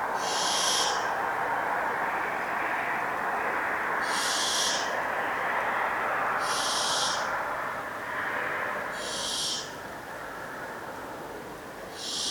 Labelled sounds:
Western Barn Owl (Tyto alba)